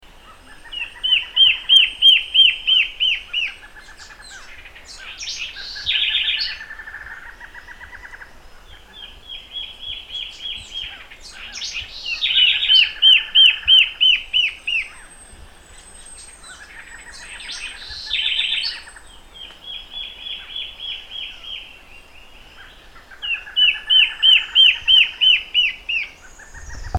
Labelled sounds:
Slender Antbird (Rhopornis ardesiacus)
- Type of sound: song
- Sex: male
- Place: Milagres, Milagres, Bahia, Brazil
- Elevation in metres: 750
- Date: 2015-10-31 08:30